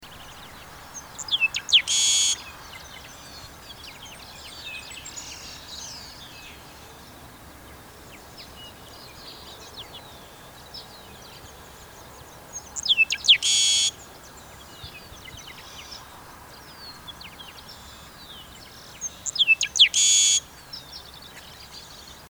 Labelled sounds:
Peruvian Meadowlark (Leistes bellicosus)
- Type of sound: song
- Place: Valle del rio Lluta, XV Region, Chile
- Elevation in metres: 160
- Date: 2015-09-29 09:00
- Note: song from a perch (distinct from the song emited during flying display)